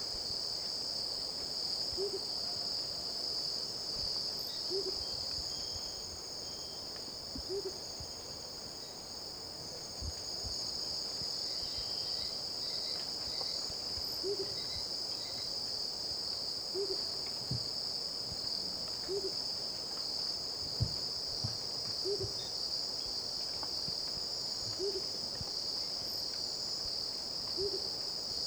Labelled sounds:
Rufous Motmot (Baryphthengus martii)
- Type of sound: song